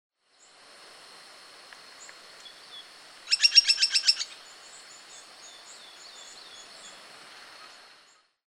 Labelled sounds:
Cardinal Woodpecker (Dendropicos fuscescens)
- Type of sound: call
- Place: North of Kawambwa, Luapula province, Zambia
- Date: 2016-09-17 13:00